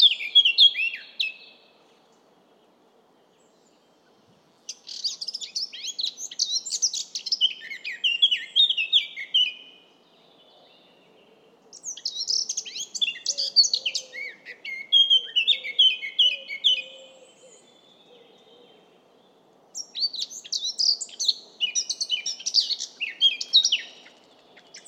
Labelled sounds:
Eurasian Blackcap (Sylvia atricapilla)
- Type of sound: song